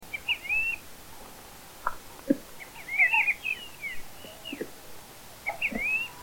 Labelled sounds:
Namaqua Sandgrouse (Pterocles namaqua)
- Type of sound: flight call
- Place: Brandvlei area, Northern Cape, South Africa
- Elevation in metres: 900
- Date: 2018-12-16 04:40